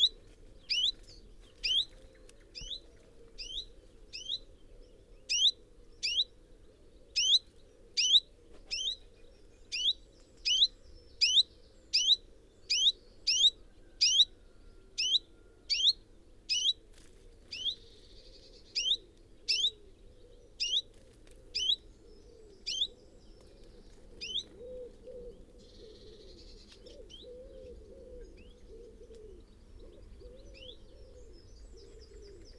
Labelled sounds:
Common Chiffchaff (Phylloscopus collybita)
- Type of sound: call